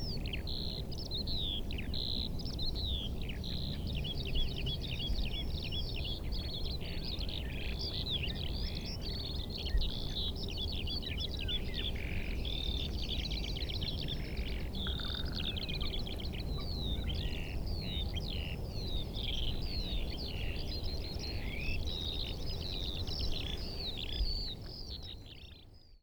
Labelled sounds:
Eurasian Skylark (Alauda arvensis)
- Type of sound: song